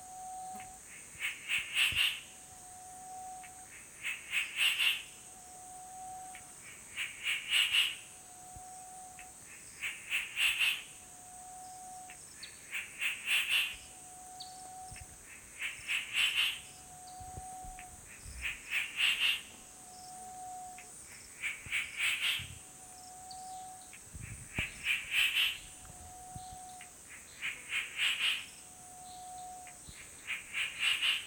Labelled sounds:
Lowland Sooty Boubou (Laniarius leucorhynchus)